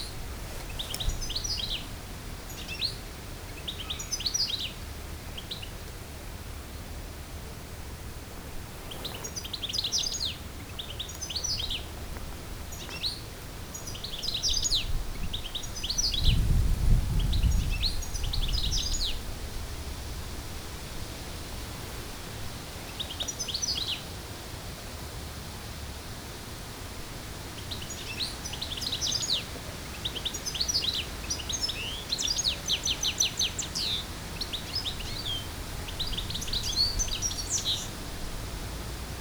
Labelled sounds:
European Goldfinch (Carduelis carduelis)